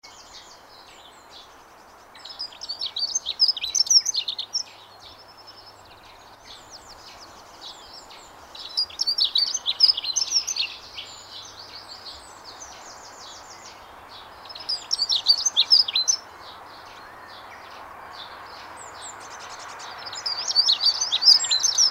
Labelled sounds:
Dunnock (Prunella modularis)
- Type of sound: song
- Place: Champany Inn, Linlithgow, Falkirk, Scotland, United Kingdom
- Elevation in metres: 70
- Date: 2013-05-11 06:30